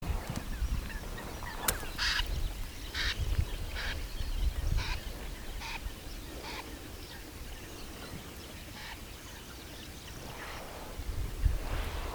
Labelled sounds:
Common Snipe (Gallinago gallinago)
- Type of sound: alarm call
- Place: Apanasenkovskiy rayon, Stavropolskiy kray, Russian Federation
- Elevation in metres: 10
- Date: 2017-04-14 07:30